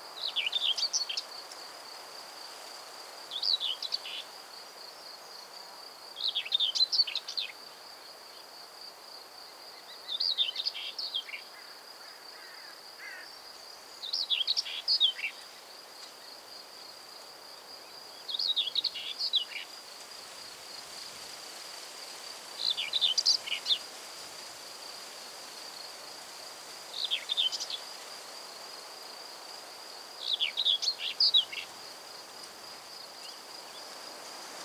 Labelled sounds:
Common Whitethroat (Curruca communis)
- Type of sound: song